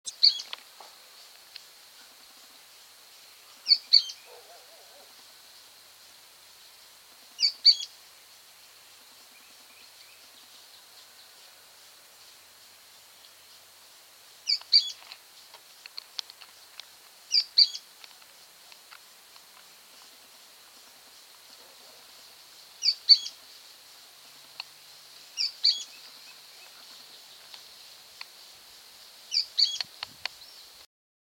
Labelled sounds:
Sooty-fronted Spinetail (Synallaxis frontalis)
- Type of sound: song
- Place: Belo Oriente, Minas Gerais, Brazil
- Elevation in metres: 260
- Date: 2014-02-15 10:00